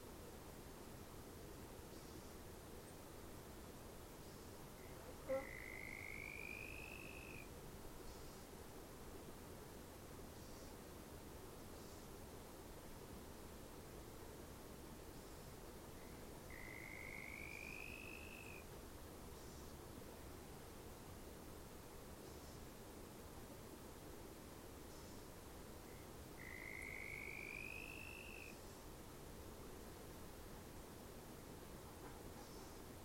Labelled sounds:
Stripe-headed Antpitta (Grallaria andicolus)
- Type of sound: song